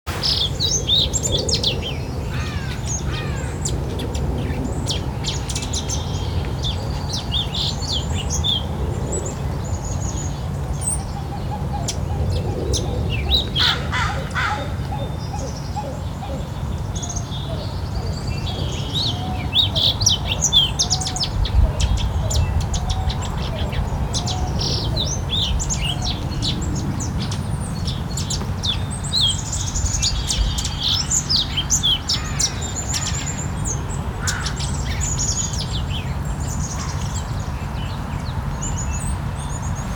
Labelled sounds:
Sooty Fox Sparrow (Passerella unalaschcensis)
- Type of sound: subsong
- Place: Warren G. Magnuson Park (near Seattle), King County, Washington, United States
- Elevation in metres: 10
- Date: 2022-04-09 10:05